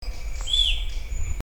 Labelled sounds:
Black-throated Shrike-Tanager (Lanio aurantius)
- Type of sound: single call
- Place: Yaxhá, Petén, Guatemala
- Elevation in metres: 250
- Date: 1999-10-10